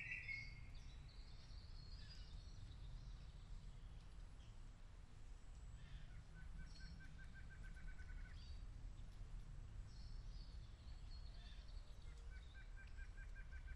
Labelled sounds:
Brown Tinamou (Crypturellus obsoletus)
- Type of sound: song